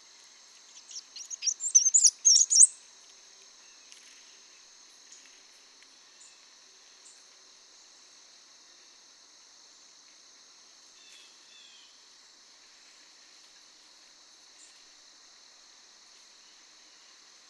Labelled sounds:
Black-and-white Warbler (Mniotilta varia)